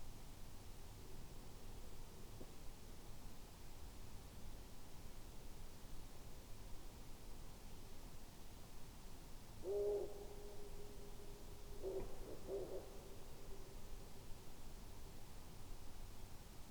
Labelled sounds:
Ural Owl (Strix uralensis)
- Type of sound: song